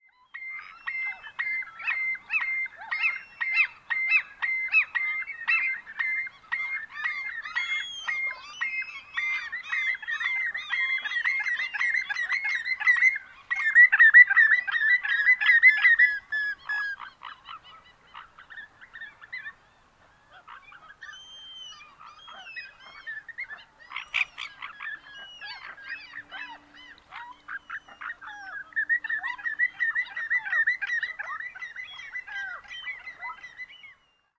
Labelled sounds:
Common Redshank (Tringa totanus)
- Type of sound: call, song
- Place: Lövöbådan, Västerbottens län, Sweden
- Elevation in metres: 0
- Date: 2020-05-08 06:00